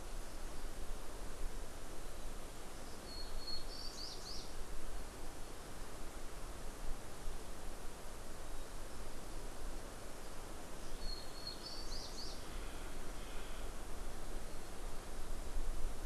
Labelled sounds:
Townsend's Warbler (Setophaga townsendi)
- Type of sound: song
- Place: Alder Island, Haida Gwaii, British Columbia, Canada
- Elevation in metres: 30
- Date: 2012-04-29 06:00
- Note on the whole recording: No modifications of recording made with SM2